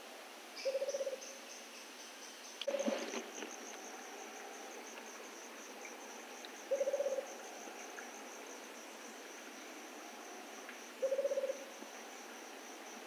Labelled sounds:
Rufous-capped Motmot (Baryphthengus ruficapillus)
- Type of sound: song